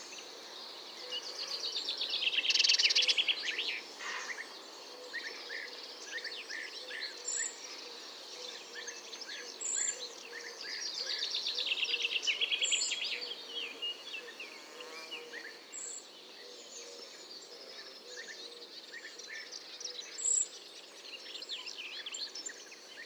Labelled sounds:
Melodious Warbler (Hippolais polyglotta)
- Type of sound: song